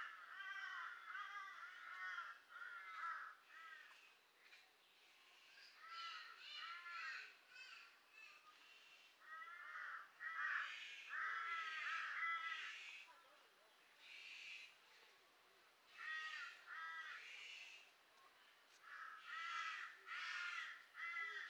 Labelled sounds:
Large-billed Crow (Corvus macrorhynchos)
- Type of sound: call